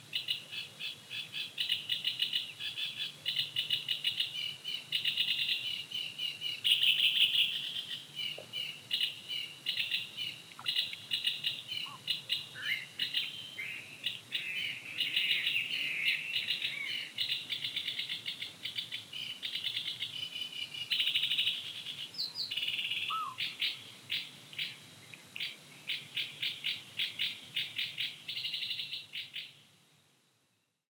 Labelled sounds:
Eurasian Bittern (Botaurus stellaris)
- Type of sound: flight call